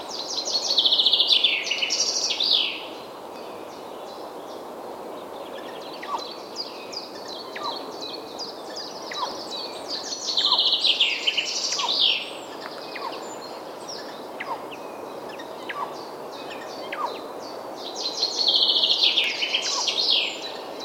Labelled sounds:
Eurasian Jay (Garrulus glandarius)